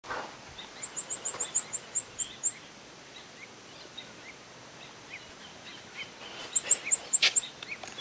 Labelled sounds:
Yellow-browed Sparrow (Ammodramus aurifrons)
- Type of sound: song
- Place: Fundação Bradesco, Formoso do Araguaia, Tocantins, Brazil
- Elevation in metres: 200
- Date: 2018-10-26 16:24